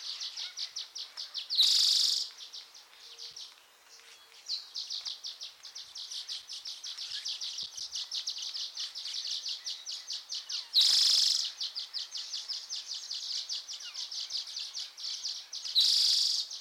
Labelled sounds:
Spotted Towhee (Pipilo maculatus)
- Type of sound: song